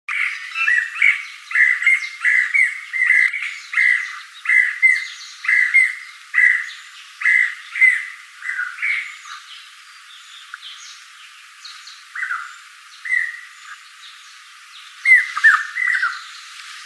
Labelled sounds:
Rusty-cheeked Scimitar Babbler (Erythrogenys erythrogenys)
- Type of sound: song
- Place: Doi Pha Hom Pok, Thailand
- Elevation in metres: 1200
- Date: 2016-12-05 09:30
- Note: Same birds as XC345402